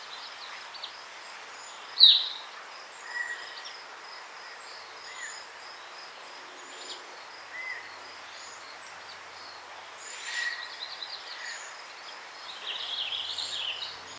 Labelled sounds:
California Quail (Callipepla californica)
- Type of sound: song
- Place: Summerland Ornamental Garden. Okanagan-Similkameen F (near Summerland), Okanagan-Similkameen, British Columbia, Canada
- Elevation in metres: 460
- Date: 2017-05-29 07:00